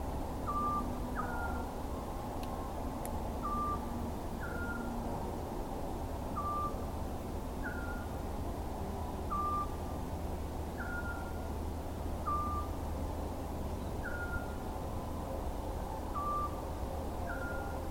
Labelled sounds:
Eurasian Scops Owl (Otus scops)
- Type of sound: song
- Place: La Flotte, Charente-Maritime, Nouvelle-Aquitaine, France
- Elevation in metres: 10
- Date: 2017-04-27 06:00
- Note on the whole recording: Male and female calling and mooving